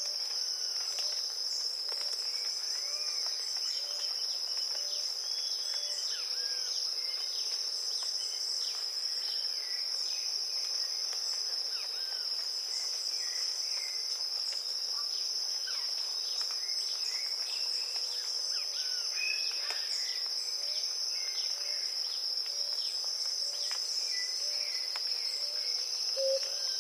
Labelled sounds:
Blue Ground Dove (Claravis pretiosa)
- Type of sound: song